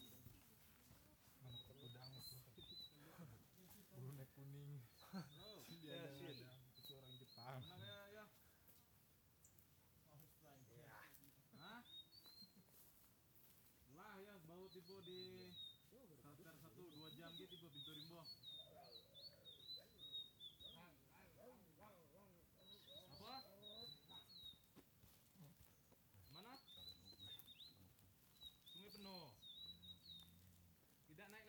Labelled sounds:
Rufous-vented Niltava (Niltava sumatrana)
- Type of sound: song
- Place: Kayu Aro, Kerinci Regency, Jambi, Indonesia
- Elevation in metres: 2500
- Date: 2015-08-20 14:25